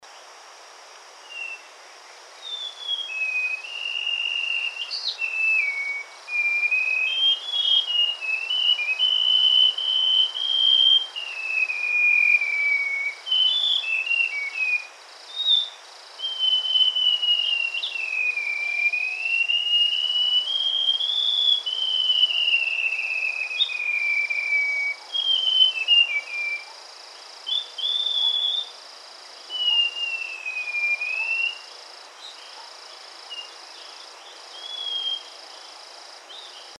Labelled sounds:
Black Shama (Copsychus cebuensis)
- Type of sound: song
- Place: Nug-As Forest, Alcoy, Cebu, Central Visayas, Philippines
- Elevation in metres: 750
- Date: 2020-02-29 08:44